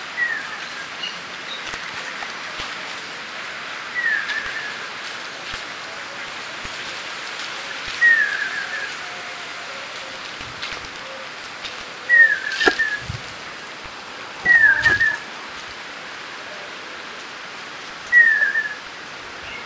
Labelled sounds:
Black-fronted Nunbird (Monasa nigrifrons)
- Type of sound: call
- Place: Reserva do Setor Sítio de Recreio Caraíbas-Goiânia, Goiás, Brazil
- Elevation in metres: 750
- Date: 2021-05-09 11:05